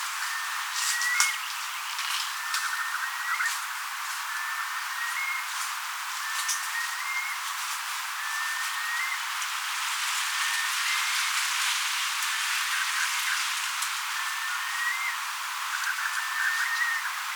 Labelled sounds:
Palm-nut Vulture (Gypohierax angolensis)
- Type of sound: song
- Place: Jozani Forest NP, Kusini, Unguja South Region, Tanzania
- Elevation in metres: 20
- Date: 2021-01-20 10:57